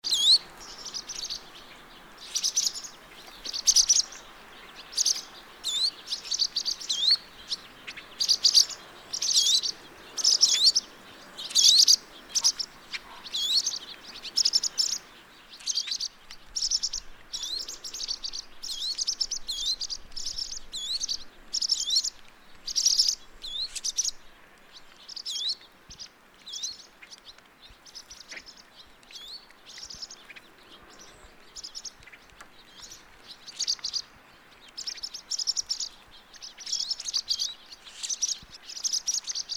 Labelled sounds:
Barn Swallow (Hirundo rustica)
- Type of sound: call
- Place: Swan Lake, Victoria, Vancouver Island, BC, Canada
- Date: 2012-08-19 06:49
- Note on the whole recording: double alarm calls given in presence of perched COHA, followed by whistled alarm calls given in presence of MERL in flight. Recorded on a Marantz PMD661 recorder using a Sennheiser ME66 microphone